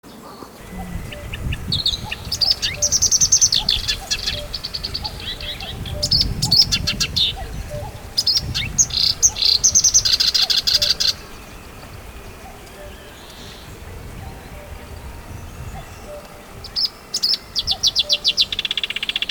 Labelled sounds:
Black-browed Reed Warbler (Acrocephalus bistrigiceps)
- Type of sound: song
- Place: Novoselskoye, Spasskiy rayon, Primorskiy kray, Russian Federation
- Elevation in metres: 70
- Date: 2015-05-23 07:00